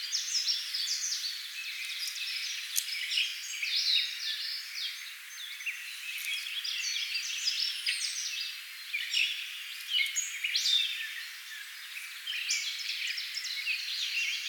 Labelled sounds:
Canada Warbler (Cardellina canadensis)
- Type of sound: song
- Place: Hawk Rise Sanctuary (near Linden), Union County, New Jersey, United States
- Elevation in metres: 0
- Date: 2021-05-15 07:00